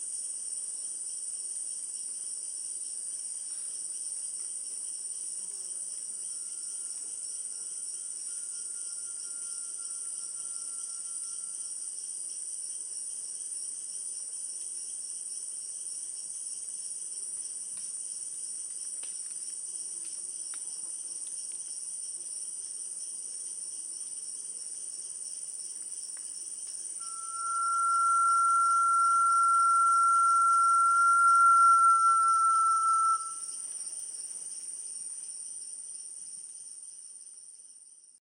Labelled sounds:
Brazilian Tinamou (Crypturellus strigulosus)
- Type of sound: song